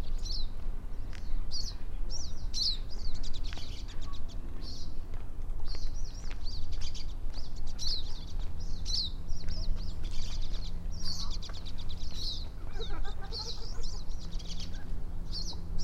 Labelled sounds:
Pine Siskin (Spinus pinus)